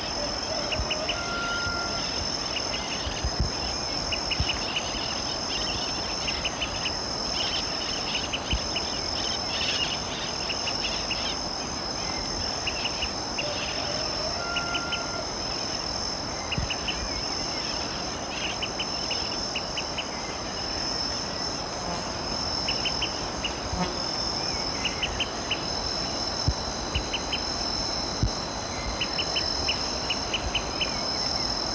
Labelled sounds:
Olive-sided Flycatcher (Contopus cooperi)
- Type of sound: call